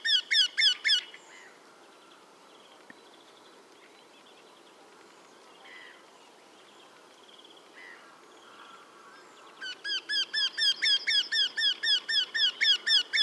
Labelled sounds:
Eurasian Wryneck (Jynx torquilla)
- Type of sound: song